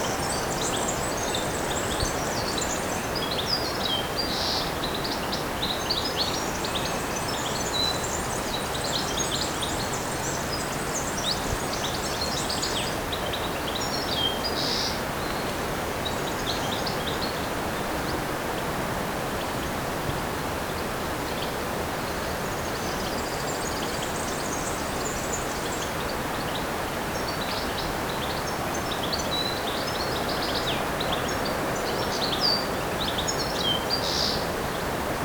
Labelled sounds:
European Goldfinch (Carduelis carduelis)
- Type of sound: song